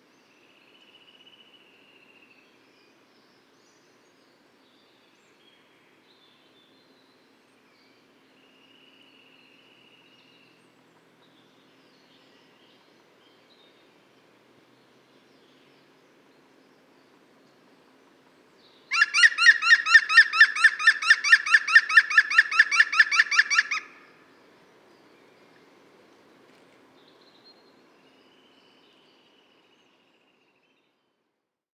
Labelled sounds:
European Green Woodpecker (Picus viridis)
- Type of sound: song